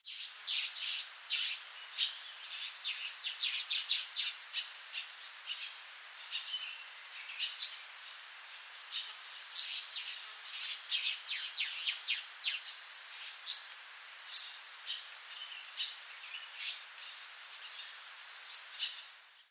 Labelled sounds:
Scarlet-rumped Tanager (Ramphocelus passerinii)
- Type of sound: call
- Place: Talari Mountain Lodge, Costa Rica
- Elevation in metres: 850
- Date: 2019-07-24 11:00
- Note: Several birds hanging around the feeder at the restaurant. "Cherrie's" type